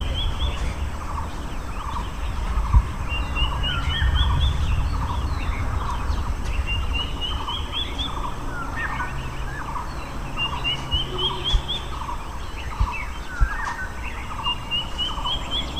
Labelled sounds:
Square-tailed Drongo-Cuckoo (Surniculus lugubris)
- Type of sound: call
- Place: Satchori National Park, Bangladesh
- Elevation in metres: 80
- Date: 2019-03-11 07:30